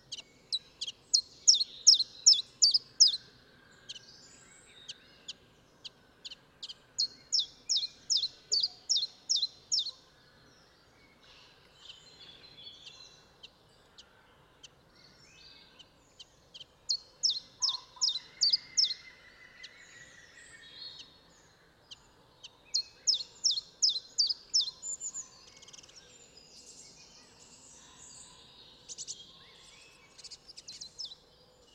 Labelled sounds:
Common Chiffchaff (Phylloscopus collybita)
- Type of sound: song